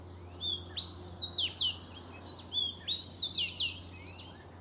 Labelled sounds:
Happy Wren (Pheugopedius felix)
- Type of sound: song
- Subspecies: sonorae
- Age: adult
- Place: Bachomobempo, Ahome, Sinaloa, Mexico
- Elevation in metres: 10
- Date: 2020-07-31 09:30
- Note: La grabación fue editada en Audacity, para eliminar el audio que no contenía el canto, el espécimen fue observado entre los matorrales